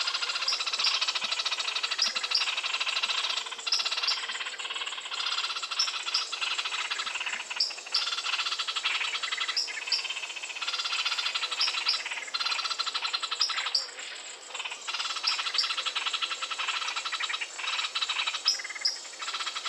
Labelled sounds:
Fischer's Greenbul (Phyllastrephus fischeri)
- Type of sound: call